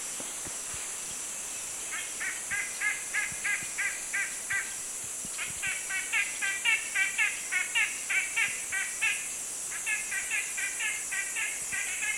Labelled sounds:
White-throated Bulbul (Alophoixus flaveolus)
- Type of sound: call
- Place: KM90 Blind Area, Mae Wong NP, Thailand
- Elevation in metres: 1300
- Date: 2014-03-06 10:00
- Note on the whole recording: 3 shy birds in middle storey of tall forest, 1-2 km below Chong Yen